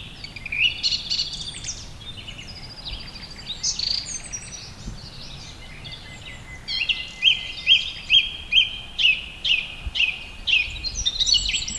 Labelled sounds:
Song Thrush (Turdus philomelos)
- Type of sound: song